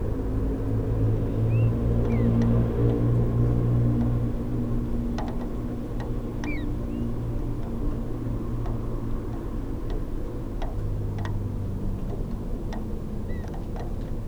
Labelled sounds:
Rose-breasted Grosbeak (Pheucticus ludovicianus)
- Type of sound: nocturnal flight call
- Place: Elkins Park, PA, United States
- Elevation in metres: 60
- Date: 2014-05-21 01:08